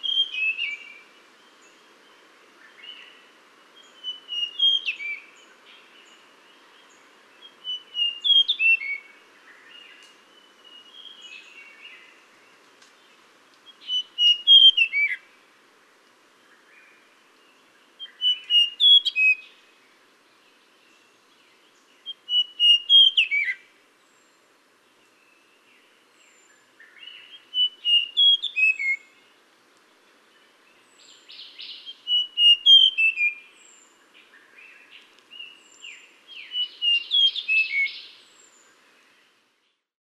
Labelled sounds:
Olive-flanked Ground Robin (Cossypha anomala)
- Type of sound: song